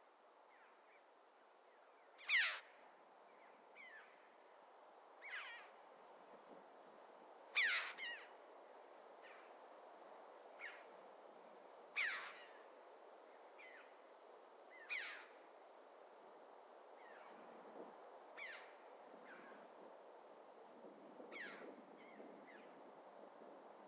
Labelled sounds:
Red-billed Chough (Pyrrhocorax pyrrhocorax)
- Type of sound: flight call